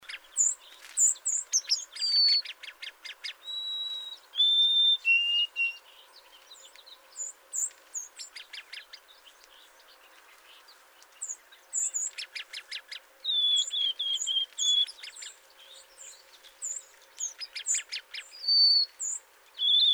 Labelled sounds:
White-throated Sparrow (Zonotrichia albicollis)
- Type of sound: call, flight call
- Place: Lower Moreland (near Huntingdon Valley), Montgomery, Pennsylvania, United States
- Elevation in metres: 40
- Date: 2015-10-18 07:00